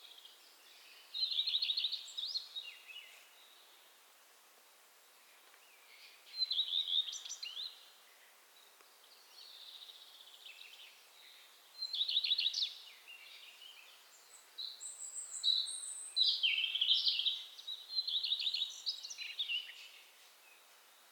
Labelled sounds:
Common Redstart (Phoenicurus phoenicurus)
- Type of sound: song
- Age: adult
- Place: Arrondissement de Saint-Claude (near Longchaumois), Jura, Bourgogne-Franche-Comté, France
- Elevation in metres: 900
- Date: 2022-05-30 06:00